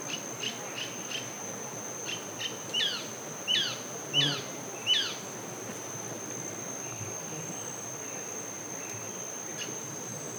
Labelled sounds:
Ochre-bellied Flycatcher (Mionectes oleagineus)
- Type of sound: call